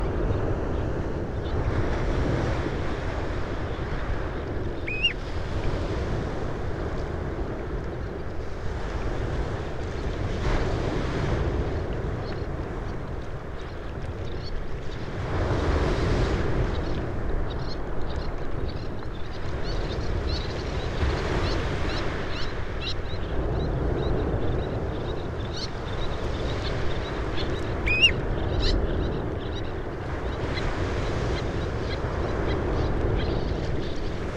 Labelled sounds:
Common Ringed Plover (Charadrius hiaticula)
- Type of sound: call
- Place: Ireland (near Kilcoole), Wicklow, County Wicklow, Ireland
- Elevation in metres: 30
- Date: 2021-05-05 17:00